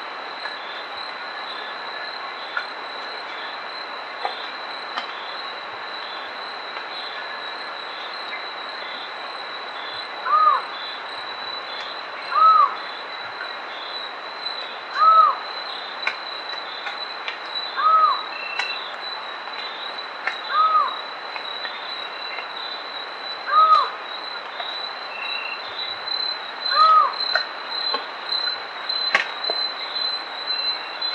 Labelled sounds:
Collared Forest Falcon (Micrastur semitorquatus)
- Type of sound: song